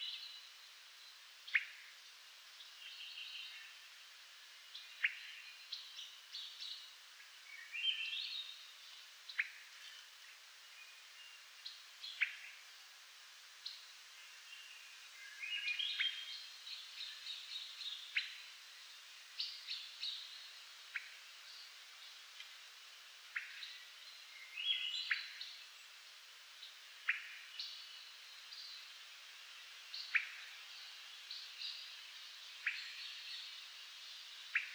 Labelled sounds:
Swainson's Thrush (Catharus ustulatus)
- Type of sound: call